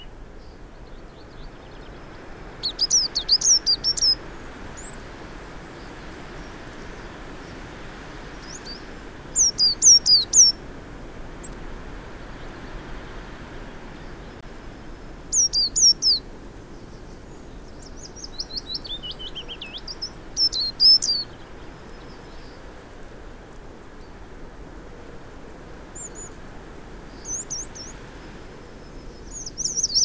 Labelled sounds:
Coal Tit (Periparus ater)
- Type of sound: call, song
- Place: Ryedale District (near Helperthorpe), North Yorkshire, England, United Kingdom
- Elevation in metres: 80
- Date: 2012-07-01 07:20